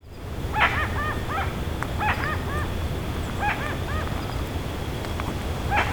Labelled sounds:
Dusky-legged Guan (Penelope obscura)
- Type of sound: call
- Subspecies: bronzina
- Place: Serra dos Cocais, Valinhos, São Paulo, Brazil
- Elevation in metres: 800
- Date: 2020-06-17 06:30